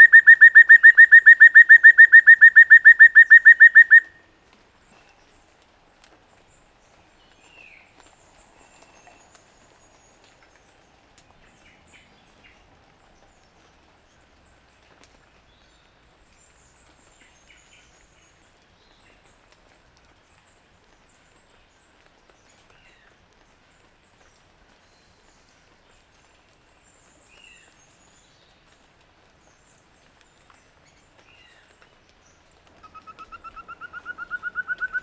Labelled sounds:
Barred Antthrush (Chamaeza mollissima)
- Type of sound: song